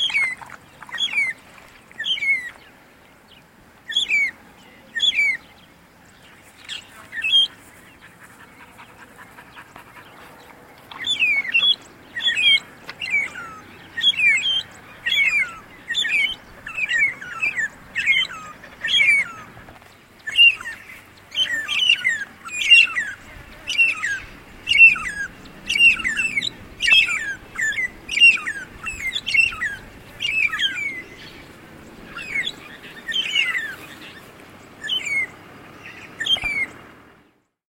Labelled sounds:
Magpie Shrike (Urolestes melanoleucus)
- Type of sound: call